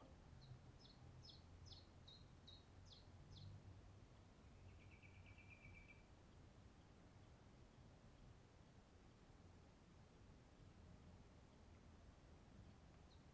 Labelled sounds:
Common Chiffchaff (Phylloscopus collybita)